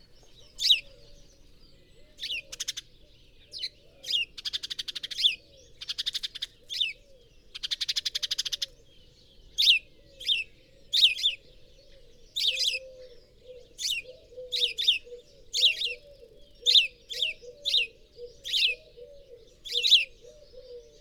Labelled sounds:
House Sparrow (Passer domesticus)
- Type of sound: call